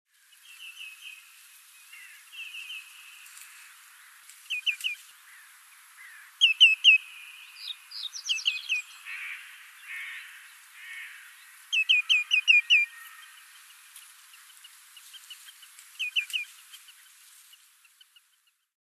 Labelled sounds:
Common Greenshank (Tringa nebularia)
- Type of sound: call, flight call
- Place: Laarne, East Flanders, Flemish Region, Belgium
- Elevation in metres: 3
- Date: 2013-04-21 14:00
- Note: Locatie: Kalkense Meersen vliegerkeswei